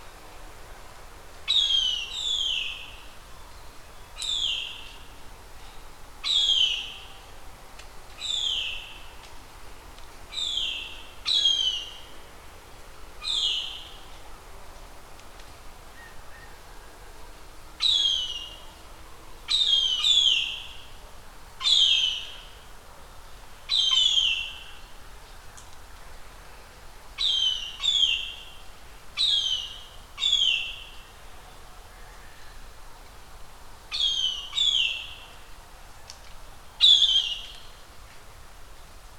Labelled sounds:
White-browed Hawk (Leucopternis kuhli)
- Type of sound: call